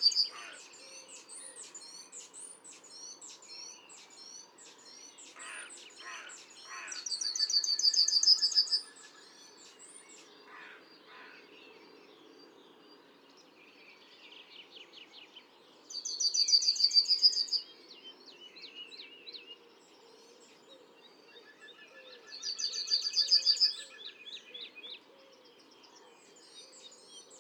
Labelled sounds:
Yellowhammer (Emberiza citrinella)
- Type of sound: song